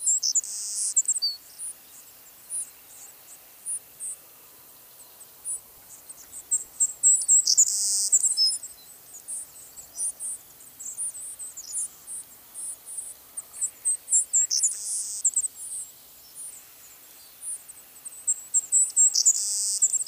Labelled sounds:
Savannah Sparrow (Passerculus sandwichensis)